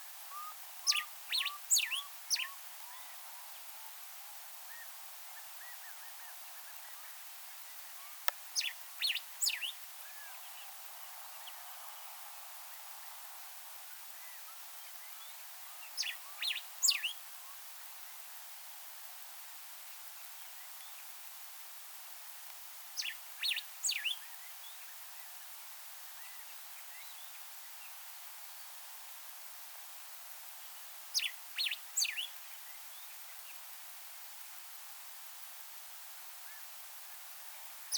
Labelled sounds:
Diuca Finch (Diuca diuca)
- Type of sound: begging call